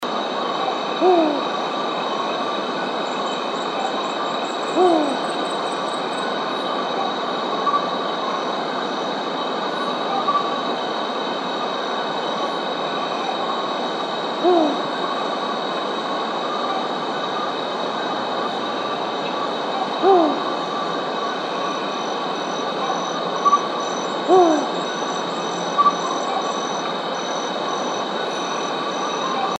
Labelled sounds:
Barred Eagle-Owl (Bubo sumatranus)
- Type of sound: song?
- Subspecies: strepitans
- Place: Danum Valley, Sabah, Borneo, Malaysia
- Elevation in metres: 170
- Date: 2008-07-02 19:02
- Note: Not seen, but it came in a long way in response to the first cut in Birds of Tropical Asia